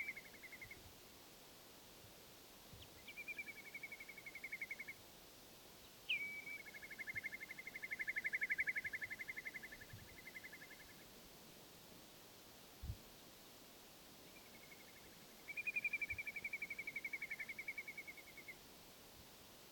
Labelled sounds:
Eurasian Whimbrel (Numenius phaeopus)
- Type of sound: call